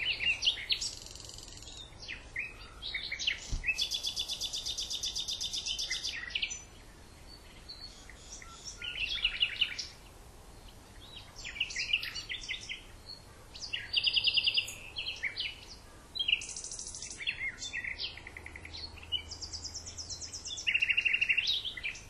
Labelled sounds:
Common Nightingale (Luscinia megarhynchos)
- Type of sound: song